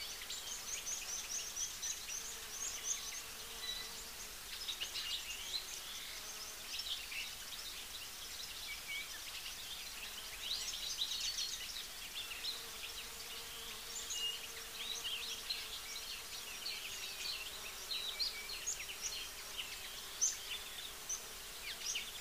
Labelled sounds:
Common Linnet (Linaria cannabina)